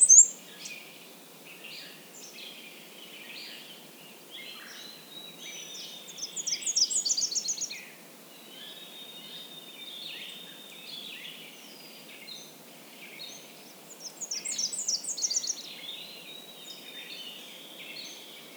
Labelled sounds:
Black-and-white Warbler (Mniotilta varia)